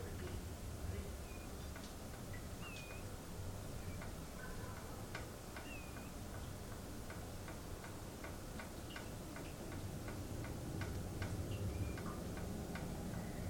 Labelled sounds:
Grey Plover (Pluvialis squatarola)
- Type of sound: nocturnal flight call
- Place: Mouroux, Seine-et-Marne, Île-de-France, France
- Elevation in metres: 140
- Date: 2020-11-19 23:30